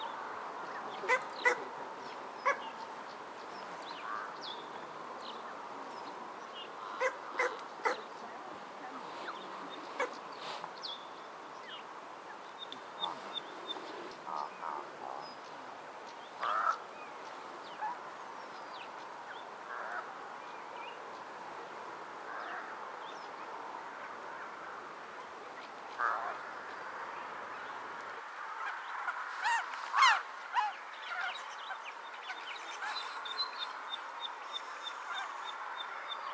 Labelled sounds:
African Sacred Ibis (Threskiornis aethiopicus)
- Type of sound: song
- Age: adult
- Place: Great Kei Local Municipality, Amatole, Eastern Cape, South Africa
- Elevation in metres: 700
- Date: 2019-11-01 07:00
- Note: Adult birds calling from a large Acacia karoo tree in the early morning in late springtime